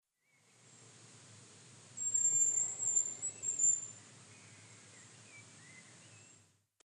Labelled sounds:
Hazel Grouse (Tetrastes bonasia)
- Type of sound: song
- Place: Toftberget, Östervåla area, Uppland, Sweden
- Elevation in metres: 70
- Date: 2013-04-11 07:00